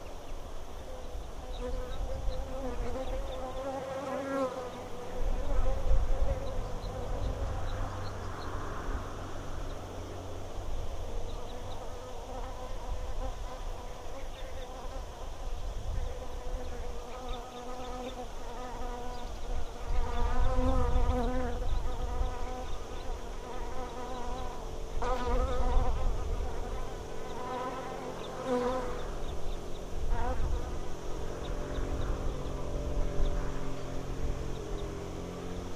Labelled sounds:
Red Crossbill (Loxia curvirostra)